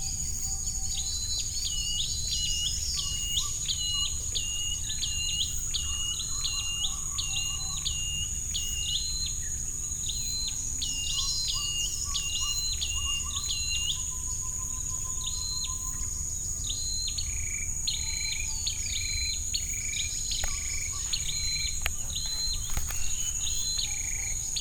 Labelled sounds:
Dark-necked Tailorbird (Orthotomus atrogularis)
- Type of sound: song